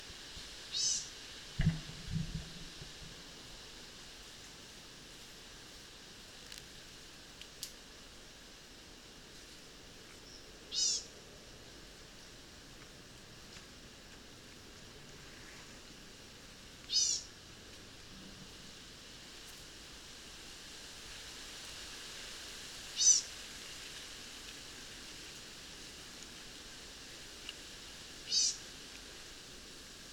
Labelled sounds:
White-browed Gnatcatcher (Polioptila bilineata)
- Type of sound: call
- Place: Chemuyil predio el venado Tulum, Quintana Roo, Mexico
- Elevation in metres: 10
- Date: 2019-05-03 09:00